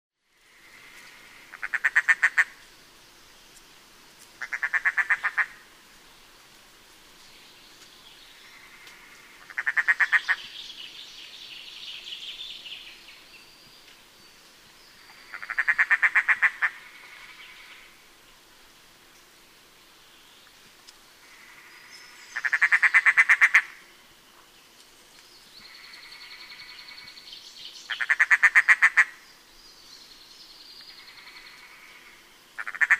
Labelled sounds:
Broad-billed Roller (Eurystomus glaucurus)
- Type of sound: call
- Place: Andasibe-Mantadia National Park, Toamasina, Madagascar
- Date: 2012-10-26 10:00